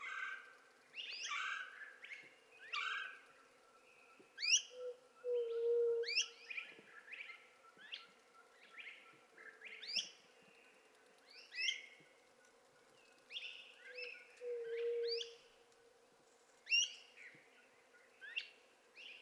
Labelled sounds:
Nutting's Flycatcher (Myiarchus nuttingi)
- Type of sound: dawn song